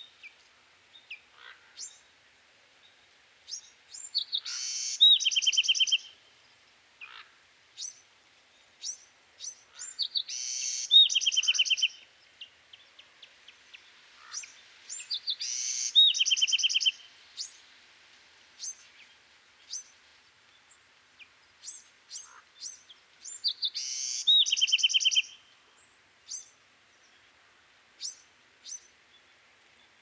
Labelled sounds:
Bewick's Wren (Thryomanes bewickii)